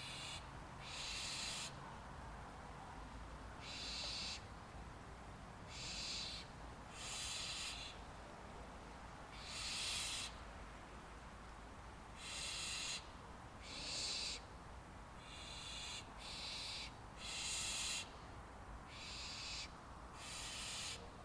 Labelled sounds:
Western Barn Owl (Tyto alba)